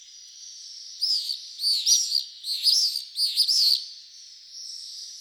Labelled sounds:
Pallid Swift (Apus pallidus)
- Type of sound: call, duet
- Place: Sevilla, Spain
- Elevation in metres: 10
- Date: 2016-05-05 20:00